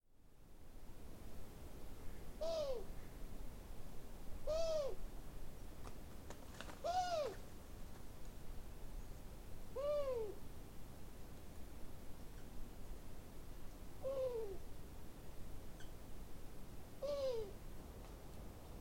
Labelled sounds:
Long-eared Owl (Asio otus)
- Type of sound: call
- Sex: female
- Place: Portavo (private estate), North Down, Northern Ireland, United Kingdom
- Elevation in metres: 70
- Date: 2019-04-28 04:30
- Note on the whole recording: Remote calls from a recorder placed in mixed woodland (mainly Beech, Norway Spruce, alder) where I had recently seen a pair of Long-eared Owls. It seems, from the clip, that I might have picked up sounds from a hidden nest. I am not familiar with the full repertoire of Long-eared Owls but the content seems to feature calls from a sitting female? Over the full recording (from 2030hrs to 0515hrs) she called often - about twice a minute, sometimes dropping to once a minute. Her calls are joined by what sounds like wing-claps at 0:18. I assume this is the male arriving - males will announce their arrival by wing-clapping - and handing over food. More wing claps seem to feature just after 0:26 (sounding fainter ... maybe he delivered the food, then flew off). Another potential wing clap occurs at 0:31. I don't know what to make of the squeaks from 0:37 to the end of the clip - maybe the pair exchanging greetings? Or could this be from chicks? If you wish to hear another clip that included wing-clapping (witnessed as well as recorded) you can listen here: XC367026